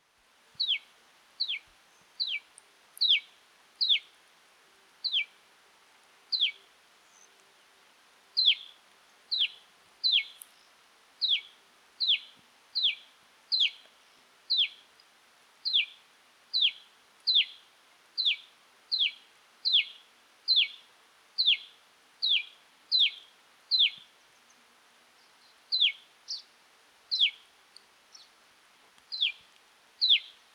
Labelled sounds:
Common Tailorbird (Orthotomus sutorius)
- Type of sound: song
- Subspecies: maculicollis
- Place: Lak Sao (Pha Dat), Khamkeuth, Bolikhamsai, Laos
- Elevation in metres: 500
- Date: 2024-01-28 13:00